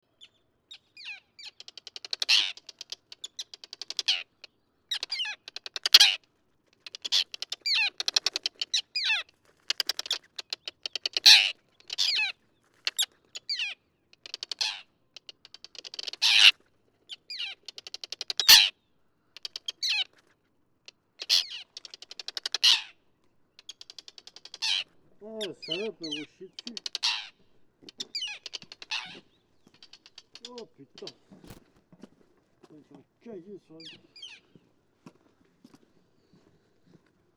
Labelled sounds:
Arctic Tern (Sterna paradisaea)
- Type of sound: alarm call
- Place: Longyearbyen, Svalbard, Norway
- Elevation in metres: 20
- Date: 2007-07-02